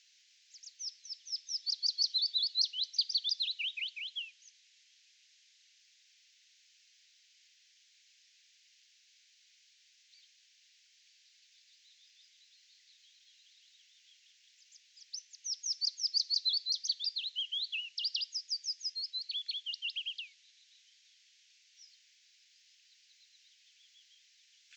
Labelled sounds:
Willow Warbler (Phylloscopus trochilus)
- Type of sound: song